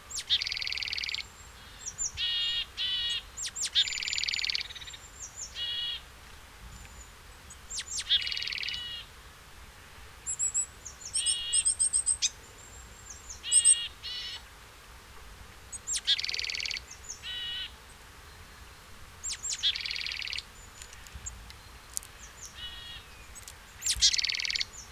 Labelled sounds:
Willow Tit (Poecile montanus)
- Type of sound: alarm call